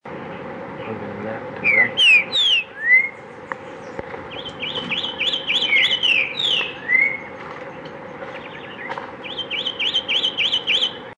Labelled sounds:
Green-winged Saltator (Saltator similis)
- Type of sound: song
- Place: Tijuca National Park - RJ, Brazil
- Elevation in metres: 850
- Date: 2005-10-21 11:00